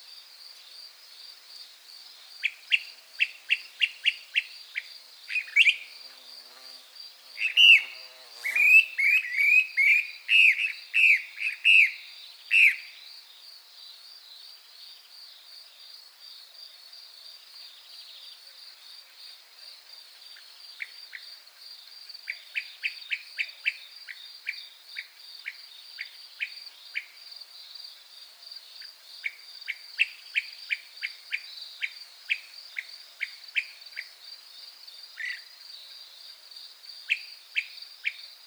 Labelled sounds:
Brown-crested Flycatcher (Myiarchus tyrannulus)